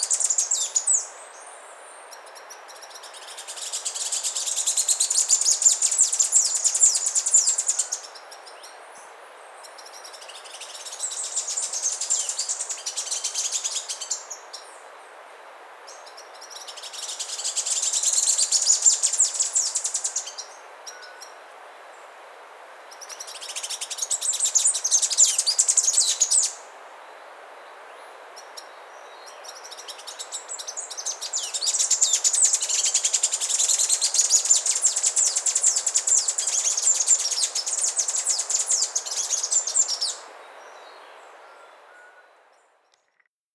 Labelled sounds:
Oleaginous Hemispingus (Sphenopsis frontalis)